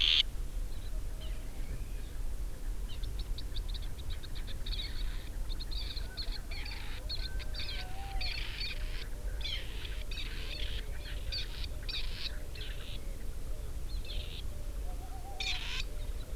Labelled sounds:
Grey Partridge (Perdix perdix)